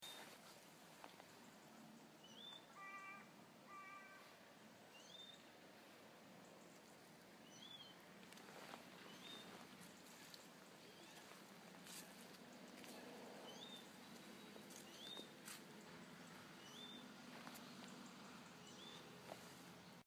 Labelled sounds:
Eurasian Siskin (Spinus spinus)
- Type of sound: call
- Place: Chavagne, Ille-et-Vilaine, Bretagne, France
- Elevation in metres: 20
- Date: 2015-11-22 16:00
- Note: heard in an alder